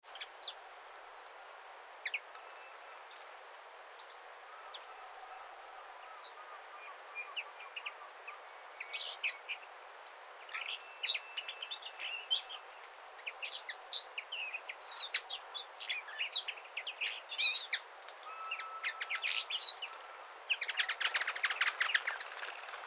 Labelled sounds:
Common Linnet (Linaria cannabina)
- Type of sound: song
- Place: Raciąż (near Szczepkowo), płoński, mazowieckie, Poland
- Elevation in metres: 110
- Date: 2016-10-09 16:30
- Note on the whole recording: Subsong? Child playing flute in the background